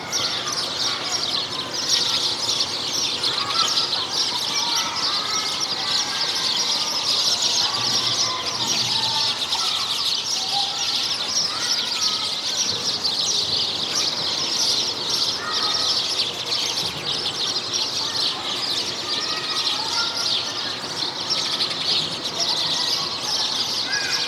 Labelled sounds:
House Sparrow (Passer domesticus)
- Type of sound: call, song
- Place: Santa Maria, Mato Santo Espírito(near Tavira), Tavira, Faro, Portugal
- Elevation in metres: 30
- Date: 2019-01-29 17:09